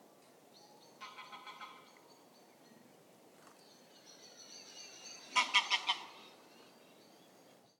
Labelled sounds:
Greylag Goose (Anser anser)
- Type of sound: flight call
- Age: adult
- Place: Gmina Urszulin (near Wólka Wytycka), Włodawa County, Lublin Voivodeship, Poland
- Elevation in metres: 170
- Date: 2024-03-19 18:00